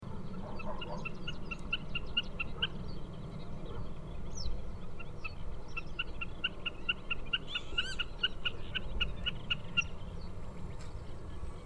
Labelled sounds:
Common Snipe (Gallinago gallinago)
- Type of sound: song
- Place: Wageningen, Wageningen, Gelderland, Netherlands
- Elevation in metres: 10
- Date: 2020-05-02 20:00